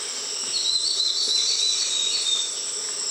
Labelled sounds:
Ferruginous-backed Antbird (Myrmoderus ferrugineus)
- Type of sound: song
- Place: Regina, Piste Mataroni, French Guiana
- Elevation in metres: 120
- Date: 2022-11-13 08:00